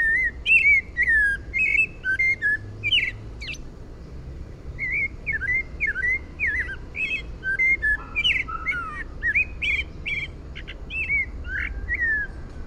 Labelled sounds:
Clay-colored Thrush (Turdus grayi)
- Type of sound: song